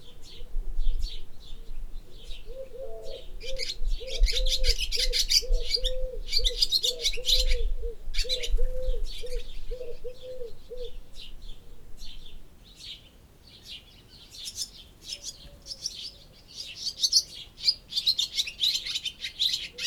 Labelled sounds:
Barn Swallow (Hirundo rustica)
- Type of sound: call